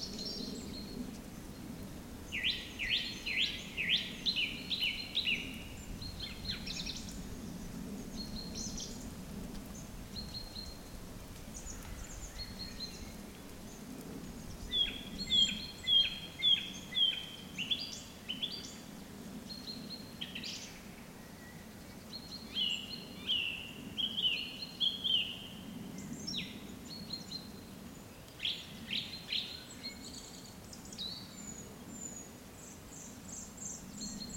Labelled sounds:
Song Thrush (Turdus philomelos)
- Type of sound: song